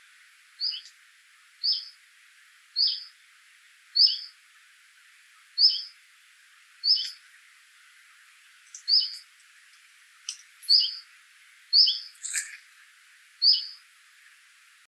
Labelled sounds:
Common Chiffchaff (Phylloscopus collybita)
- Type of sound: call